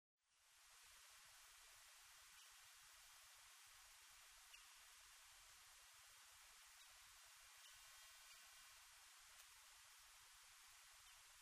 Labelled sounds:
Water Rail (Rallus aquaticus)
- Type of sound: call
- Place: Werkendam, Werkendam, Noord-Brabant, Netherlands
- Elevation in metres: 0
- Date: 2017-11-19 11:00
- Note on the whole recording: noise reduction, marsch, reed, water and little tree's the sound came out of the reed, behind the water there is a lake